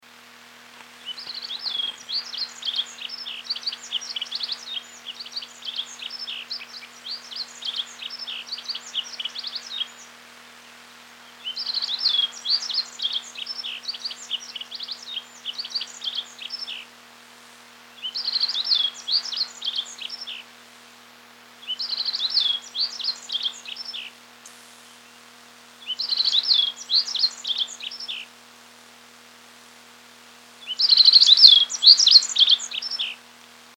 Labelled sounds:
Yellow-throated Bunting (Emberiza elegans)
- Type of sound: song
- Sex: male
- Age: adult
- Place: Komsomolsky District, Khabarovsk Krai, Russian Federation
- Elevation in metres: 90
- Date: 1994-05-25 10:00
- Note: Интервалы между "фразами" не сохранены